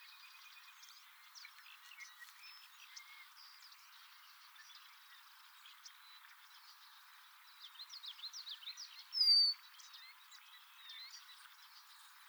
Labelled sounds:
Brown-headed Cowbird (Molothrus ater)
- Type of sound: call